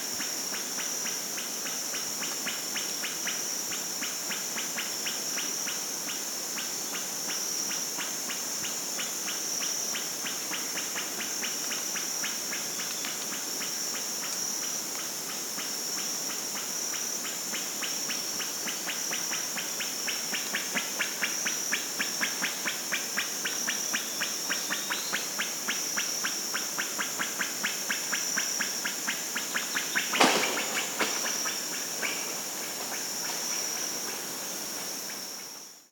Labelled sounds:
Black Curassow (Crax alector)
- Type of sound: call